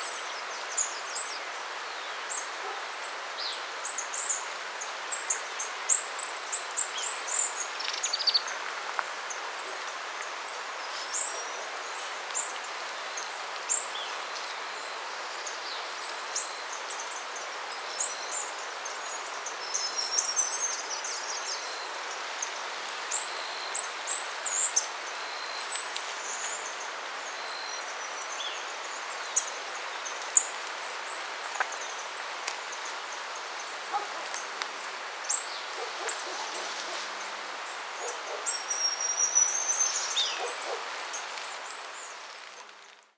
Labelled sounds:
Moustached Brushfinch (Atlapetes albofrenatus)
- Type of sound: call